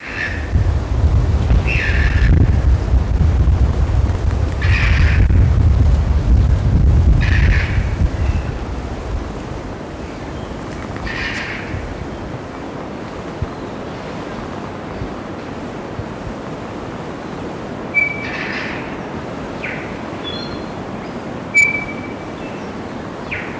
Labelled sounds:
New Zealand Kaka (Nestor meridionalis)
- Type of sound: call
- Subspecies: meridionalis
- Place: Ulva I., Stewart Island, New Zealand
- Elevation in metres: 10
- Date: 2010-02-16 11:00